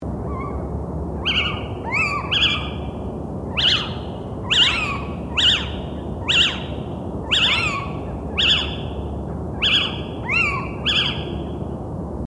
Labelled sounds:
Little Owl (Athene noctua)
- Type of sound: call
- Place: Driel, Ausemsstraat (near Driel), Overbetuwe, Gelderland, Netherlands
- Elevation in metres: 10
- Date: 2021-04-08 05:10